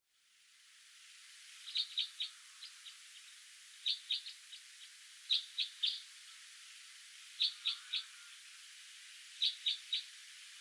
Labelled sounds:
Red Crossbill (Loxia curvirostra)
- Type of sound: call
- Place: Ässon, Örebro County, Sweden
- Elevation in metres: 30
- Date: 2013-08-16 08:00
- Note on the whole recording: Calls from perched Birds